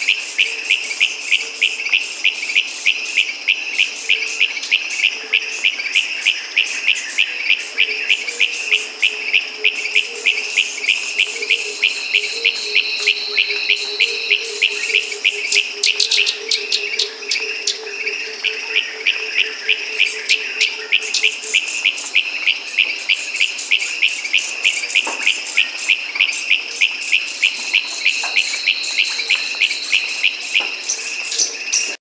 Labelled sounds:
Grey Apalis (Apalis cinerea)
- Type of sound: song